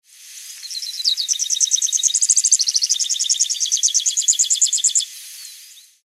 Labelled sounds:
Pampas Pipit (Anthus chacoensis)
- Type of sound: song
- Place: General Villegas, Buenos Aires, Argentina
- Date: 2000-12-27